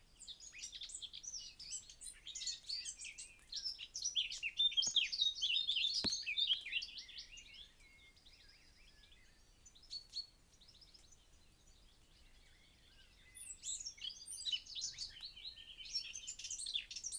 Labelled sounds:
Eurasian Blackcap (Sylvia atricapilla)
- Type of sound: song